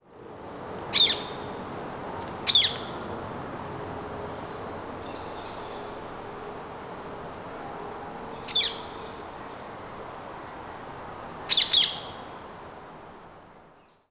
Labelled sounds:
Rose-ringed Parakeet (Psittacula krameri)
- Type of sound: call
- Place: União das freguesias de Aldoar, Foz do Douro e Nevogilde (near Porto), Porto, Porto, Portugal
- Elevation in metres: 30
- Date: 2023-12-27 13:00
- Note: One perched bird calling with another two